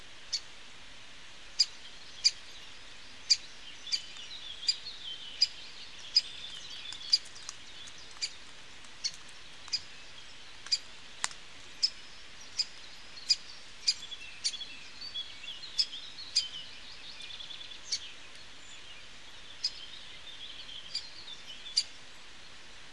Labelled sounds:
Great Spotted Woodpecker (Dendrocopos major)
- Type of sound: call
- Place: Gmina Szczawnica (near Szczawnica), nowotarski, małopolskie, Poland
- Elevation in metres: 550
- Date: 2018-05-27 07:30